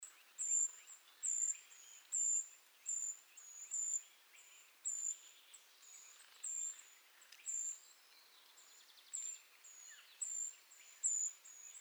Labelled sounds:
Brown Creeper (Certhia americana)
- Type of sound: call
- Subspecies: albescens
- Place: South Fork Cave Creek Canyon, Chiricahua Mountains, Cochise County, Arizona, United States
- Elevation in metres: 1600
- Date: 2016-05-22 06:14
- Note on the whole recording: family group calling while foraging